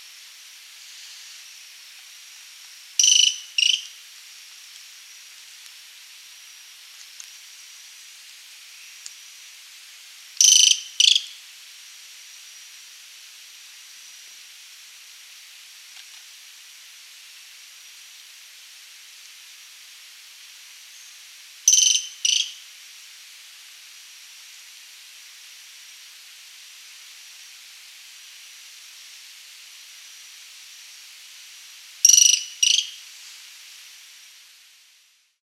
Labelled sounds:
Drab-breasted Bamboo Tyrant (Hemitriccus diops)
- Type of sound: song